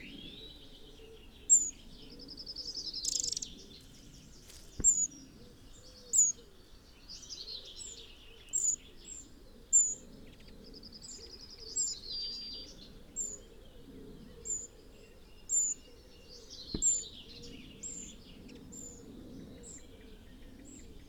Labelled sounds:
Eurasian Wren (Troglodytes troglodytes)
- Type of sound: call
- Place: Ryedale District (near West Lutton), North Yorkshire, England, United Kingdom
- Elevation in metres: 100
- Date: 2015-06-26 06:42